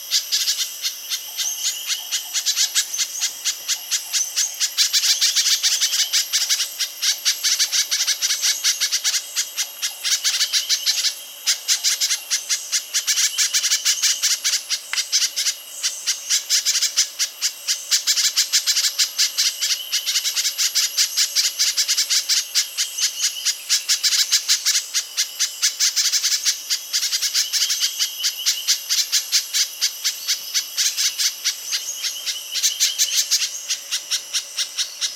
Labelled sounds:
Little Spiderhunter (Arachnothera longirostra)